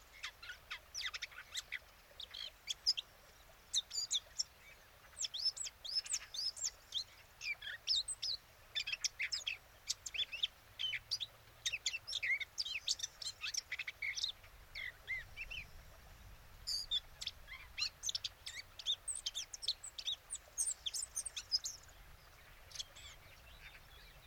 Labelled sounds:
Eurasian Blackcap (Sylvia atricapilla)
- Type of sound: song